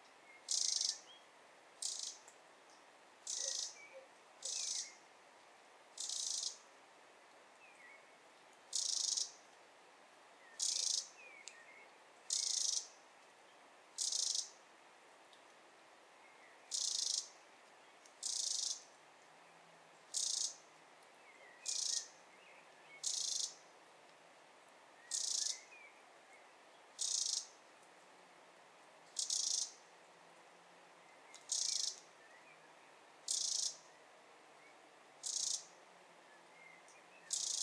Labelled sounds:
Eurasian Wren (Troglodytes troglodytes)
- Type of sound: call